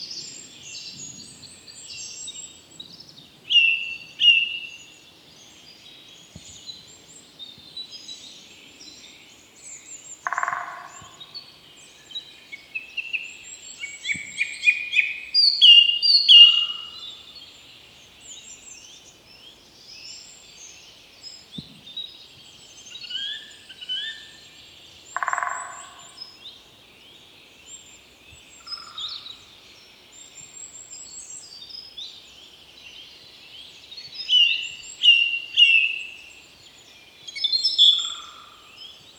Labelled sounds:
Song Thrush (Turdus philomelos)
- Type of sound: song
- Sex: male
- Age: adult
- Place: Arrondissement Leuven (near Oud-Heverlee), Flemish Brabant, Flanders, Belgium
- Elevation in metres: 100
- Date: 2023-03-29 10:00